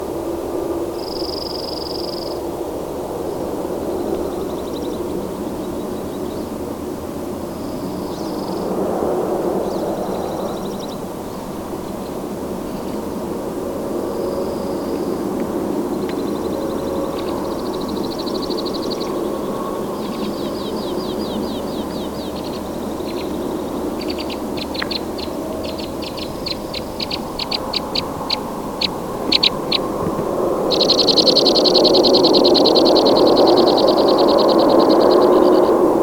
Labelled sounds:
Two-barred Crossbill (Loxia leucoptera)
- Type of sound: song
- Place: Enterprise Road, Stop 2, (near Lac la Hache), Cariboo, British Columbia, Canada
- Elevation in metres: 800
- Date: 2019-04-01 09:09